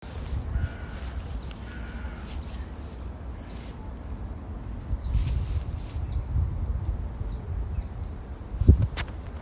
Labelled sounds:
Common Chiffchaff (Phylloscopus collybita)
- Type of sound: call
- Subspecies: brevirostris
- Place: İstanbul, Beşiktaş, İstanbul, Turkey
- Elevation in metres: 30
- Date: 2022-01-03 13:00